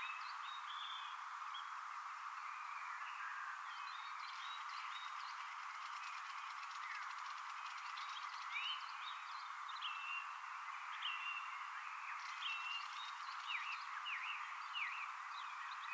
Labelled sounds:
Mistle Thrush (Turdus viscivorus)